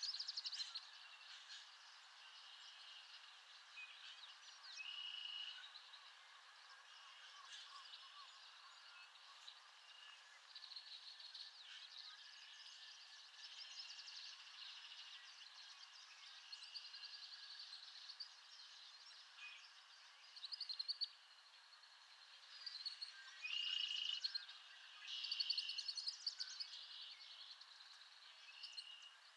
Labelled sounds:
Red-winged Blackbird (Agelaius phoeniceus)